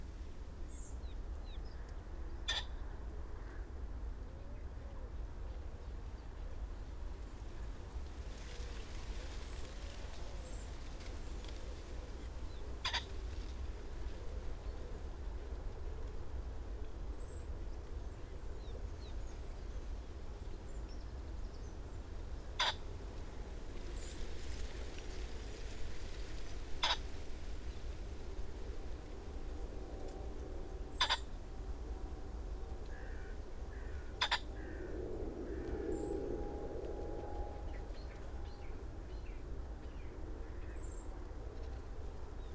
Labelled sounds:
Common Pheasant (Phasianus colchicus)
- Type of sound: call
- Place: Borough of Harrogate (near Brearton), North Yorkshire, England, United Kingdom
- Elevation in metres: 80
- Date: 2016-09-16 07:45